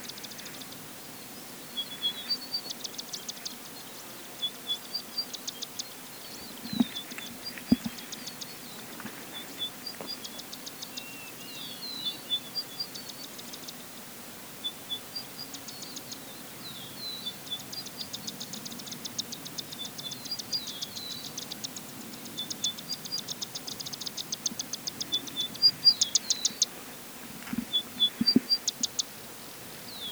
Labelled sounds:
Cloud Cisticola (Cisticola textrix)
- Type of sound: song